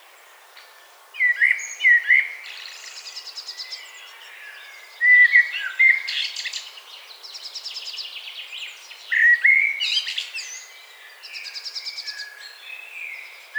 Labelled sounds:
Common Blackbird (Turdus merula)
- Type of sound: song